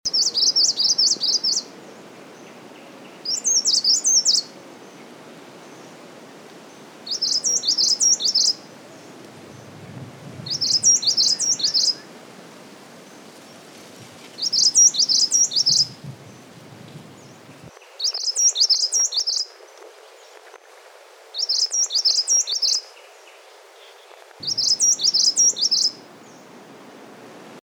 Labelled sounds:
Blyth's Leaf Warbler (Phylloscopus reguloides)
- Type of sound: song
- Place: Bokor National Park (2), Kampot Province, Cambodia
- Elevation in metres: 950
- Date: 2013-03-03 07:47
- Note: Same individual as on XC157250, XC157251 in response to playback